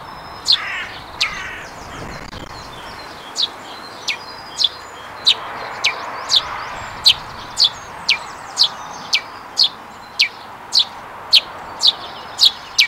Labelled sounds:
Eurasian Tree Sparrow (Passer montanus)
- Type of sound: call